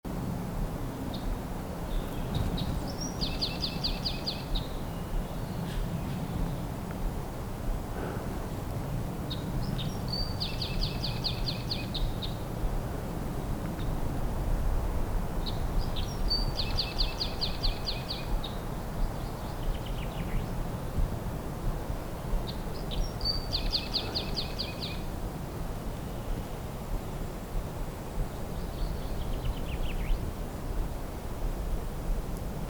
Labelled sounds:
Red Crossbill (Loxia curvirostra)
- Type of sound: song
- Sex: male
- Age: adult
- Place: Rastatt (near Forbach), Karlsruhe, Baden-Württemberg, Germany
- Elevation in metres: 950
- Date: 2022-05-28 12:27
- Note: habitat: forest recording device: Sony PCM A10 no filtering